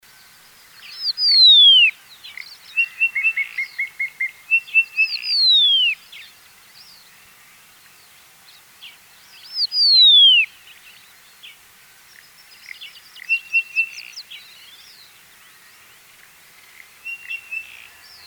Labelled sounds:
Cape Long-billed Lark (Certhilauda curvirostris)
- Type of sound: call
- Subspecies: curvirostris
- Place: Stompneus Bay Rd, West Coast DC, Western Cape, South Africa
- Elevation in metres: 10
- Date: 2019-10-21 07:11